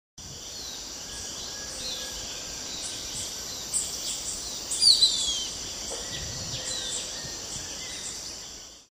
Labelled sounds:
Plumbeous Kite (Ictinia plumbea)
- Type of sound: flight call
- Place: crique Limonade amont, Saül, French Guiana
- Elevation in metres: 210
- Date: 2008-03-06 11:30